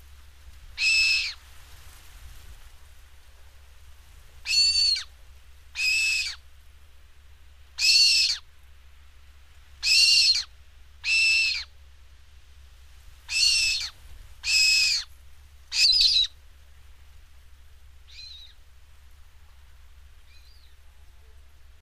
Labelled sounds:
Montagu's Harrier (Circus pygargus)
- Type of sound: call